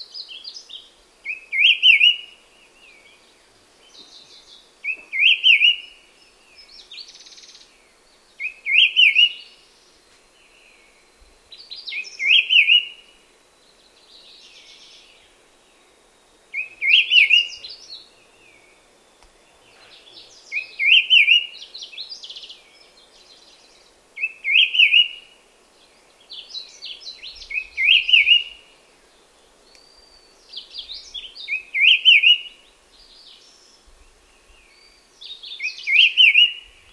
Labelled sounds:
Elliot's Laughingthrush (Trochalopteron elliotii)
- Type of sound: song